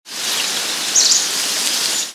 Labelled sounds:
Green Warbler (Phylloscopus nitidus)
- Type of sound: call
- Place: Njulla, Sweden
- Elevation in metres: 440
- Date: 2023-07-14 06:30